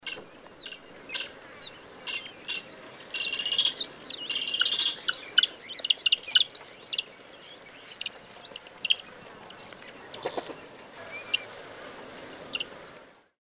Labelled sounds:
Vulturine Guineafowl (Acryllium vulturinum)
- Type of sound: call
- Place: South of Yabello, Ethiopia
- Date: 2015-12-15 15:00